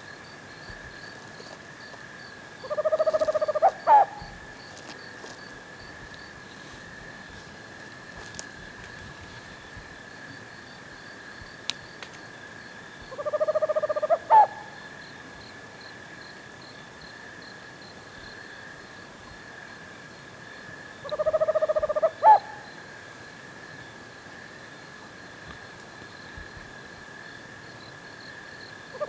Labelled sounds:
Tropical Screech Owl (Megascops choliba)